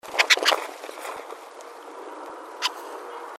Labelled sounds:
Puna Snipe (Gallinago andina)
- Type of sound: flight call
- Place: La Paz Department, Bolivia
- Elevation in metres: 4000
- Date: 2008-09-20 08:30
- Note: Alarm calls as a bird flushed in marshy puna